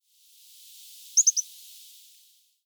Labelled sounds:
Plain-mantled Tit-Spinetail (Leptasthenura aegithaloides)
- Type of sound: call
- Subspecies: aegithaloides
- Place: PN Yerba Loca, Chile
- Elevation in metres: 2100
- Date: 2016-05-22 12:00